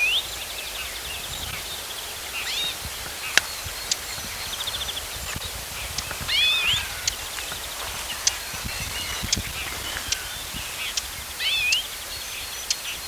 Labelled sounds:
European Greenfinch (Chloris chloris)
- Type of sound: call